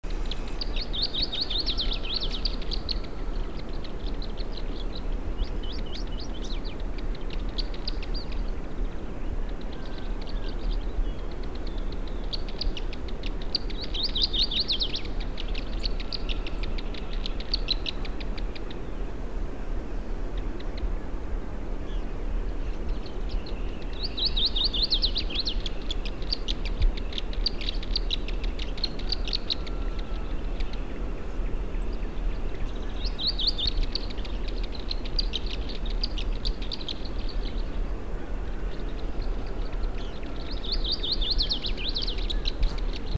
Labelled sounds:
Black-lored Yellowthroat (Geothlypis auricularis)
- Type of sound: song
- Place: trail to Corral Grande, ZR Laquipampa, Ferrenafe, Lambayeque, Peru
- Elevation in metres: 1200
- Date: 2006-02-20 8:34